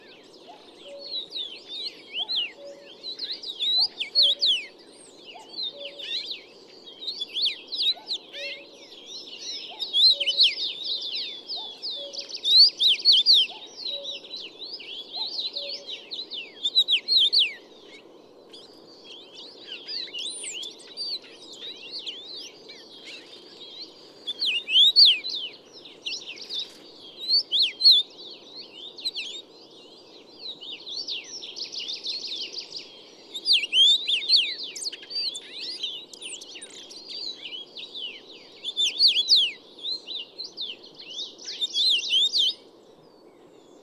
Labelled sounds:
Common Rosefinch (Carpodacus erythrinus)
- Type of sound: call, song, series of calls
- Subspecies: erythrinus
- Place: Bjelaja Uba, Kazakhstan
- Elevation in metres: 738
- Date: 2011-05-18 06:04